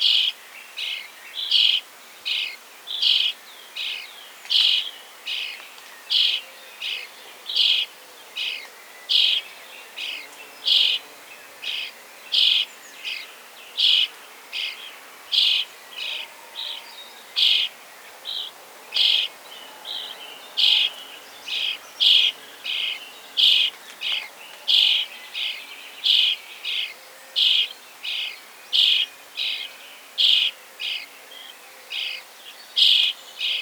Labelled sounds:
Common Starling (Sturnus vulgaris)
- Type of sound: begging call